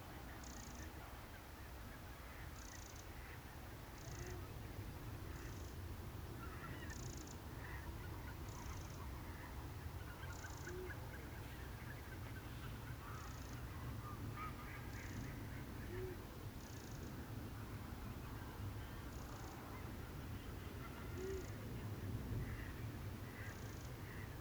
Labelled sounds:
Eurasian Eagle-Owl (Bubo bubo)
- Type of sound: call, song
- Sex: male
- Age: adult
- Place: Marchegg (near Markthof), Gänserndorf, Niederösterreich, Austria
- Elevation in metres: 140
- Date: 2023-02-18 17:30
- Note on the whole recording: the alluvial forest near the Morava river, one male was calling around sunset, cloudy, no wind/breeze, +13 degrees Celsius, high-passed